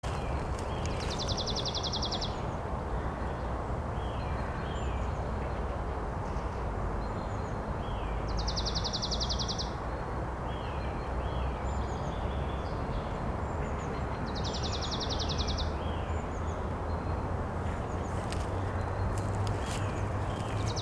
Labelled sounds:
Marsh Tit (Poecile palustris)
- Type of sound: song
- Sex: male
- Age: adult
- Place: Cheboksary, Gorod Cheboksary, Chuvashia, Russian Federation
- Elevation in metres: 180
- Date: 2020-04-15 10:30